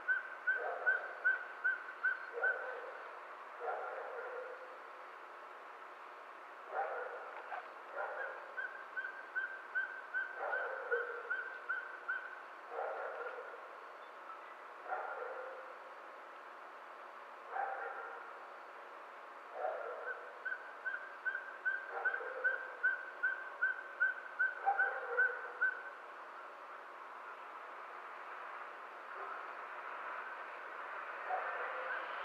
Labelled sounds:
Ferruginous Pygmy Owl (Glaucidium brasilianum)
- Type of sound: song